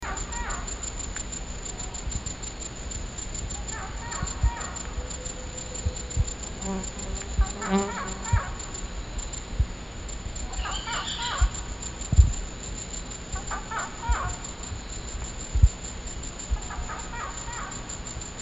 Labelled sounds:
Red-throated Caracara (Ibycter americanus)
- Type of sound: call
- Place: Cristalino Jungle Lodge, MT, Brazil
- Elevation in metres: 250
- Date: 2004-03-31
- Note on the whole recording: before dusk, from atop a rocky outcropping